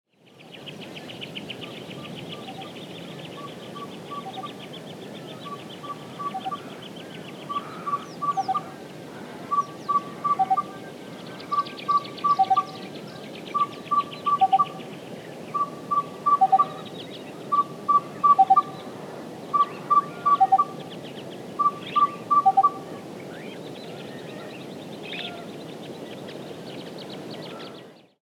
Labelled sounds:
Crested Bellbird (Oreoica gutturalis)
- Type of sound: song
- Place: Paroo Darling National Park, New South Wales, Australia
- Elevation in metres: 120
- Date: 2020-08-31 10:00